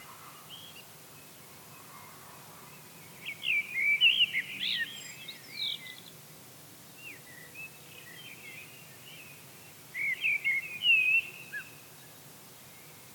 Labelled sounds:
Common Blackbird (Turdus merula)
- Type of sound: song
- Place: Benicàssim, Castelló, Comunidad Valenciana, Spain
- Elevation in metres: 10
- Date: 2020-05-09 06:00